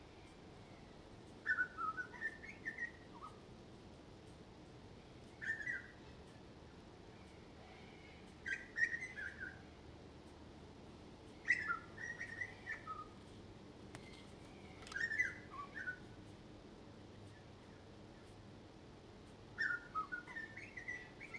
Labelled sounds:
Grey Butcherbird (Cracticus torquatus)
- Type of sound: dawn song